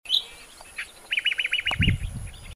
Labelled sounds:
Australian Reed Warbler (Acrocephalus australis)
- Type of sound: song
- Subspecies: sumbae
- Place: Hisiu swamp, Brown River area, near Port Moresby, Papua New Guinea
- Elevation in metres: 25
- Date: 2009-07-23 10:00